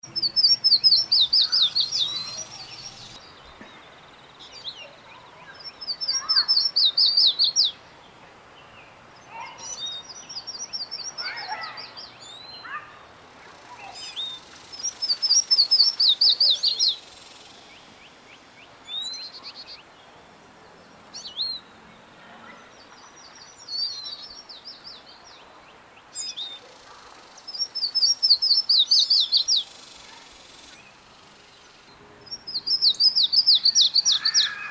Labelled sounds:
Yellow-throated Warbler (Setophaga dominica)
- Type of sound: song
- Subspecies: albilora
- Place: Garner State Park, Uvalde Co., Texas, United States
- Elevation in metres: 420
- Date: 2013-06-28 16:30
- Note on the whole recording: In a stand of pines next to the river. After playback of XC141566